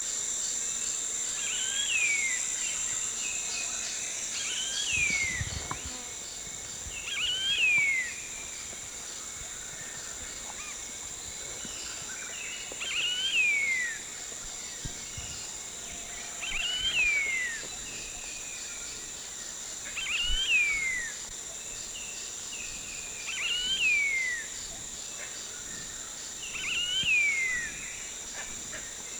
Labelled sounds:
Honeyguide Greenbul (Baeopogon indicator)
- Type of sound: song
- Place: Etinde, near Batoke, Cameroon
- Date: 1999-03-15